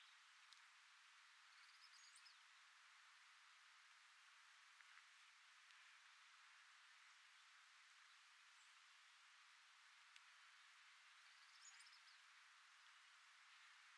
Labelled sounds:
Brown-headed Cowbird (Molothrus ater)
- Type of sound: call, rattle call (female?)
- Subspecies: obscurus
- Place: Gilbert, Maricopa County, Arizona, United States
- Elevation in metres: 380
- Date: 2016-06-30 18:30